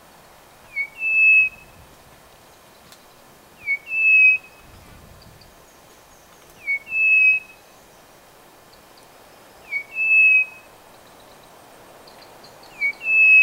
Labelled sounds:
Red-shouldered Vanga (Calicalicus rufocarpalis)
- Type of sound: song